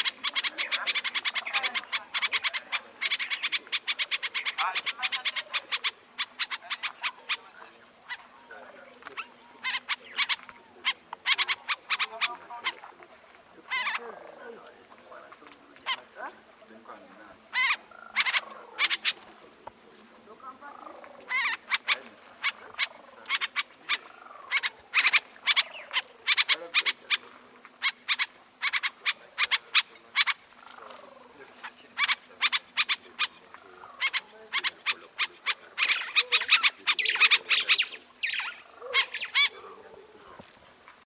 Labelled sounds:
Somali Bulbul (Pycnonotus somaliensis)
- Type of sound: call